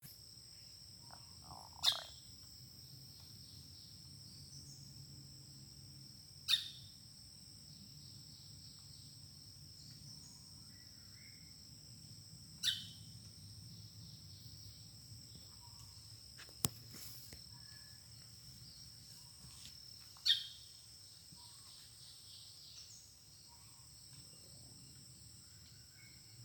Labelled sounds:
Rufous Shrikethrush (Colluricincla rufogaster)
- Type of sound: call
- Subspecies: griseata
- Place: Black Mountain Road, Kuranda, Australia
- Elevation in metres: 340
- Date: 2019-12-31 06:34